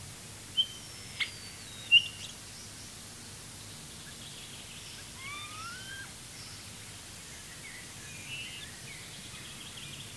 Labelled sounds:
Common Starling (Sturnus vulgaris)
- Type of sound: song